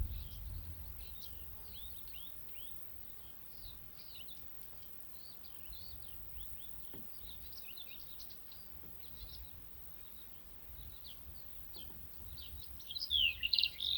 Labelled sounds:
Black-headed Bunting (Emberiza melanocephala)
- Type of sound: song